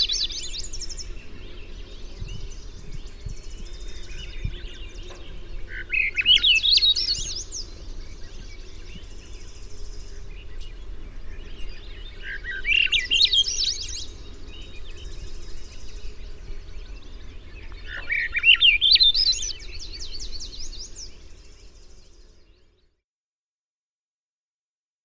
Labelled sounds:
Swainson's Thrush (Catharus ustulatus)
- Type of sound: song